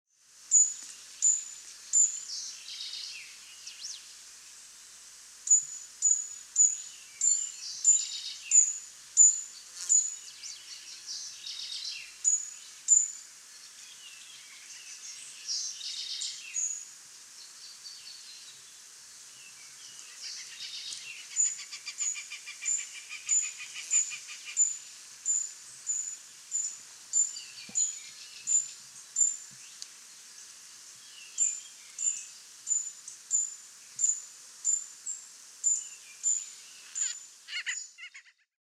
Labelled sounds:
White-bellied Hummingbird (Elliotomyia chionogaster)
- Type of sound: song
- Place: Potreros de Yala, Jujuy, Argentina
- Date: 2013-10-19 08:00